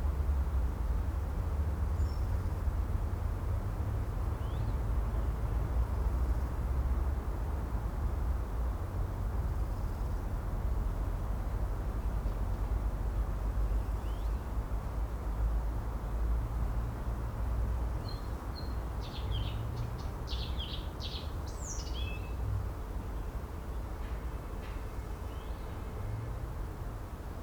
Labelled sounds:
Blyth's Reed Warbler (Acrocephalus dumetorum)
- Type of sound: song